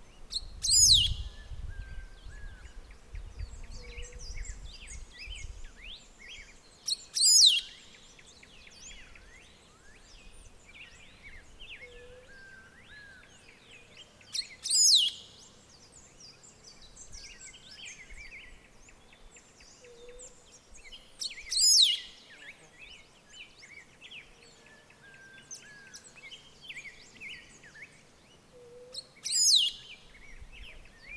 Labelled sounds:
Black-cowled Saltator (Saltator nigriceps)
- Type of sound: song